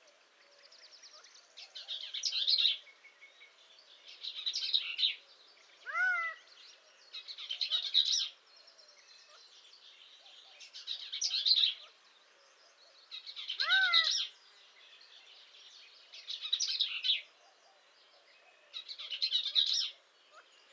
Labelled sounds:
Gambel's Quail (Callipepla gambelii)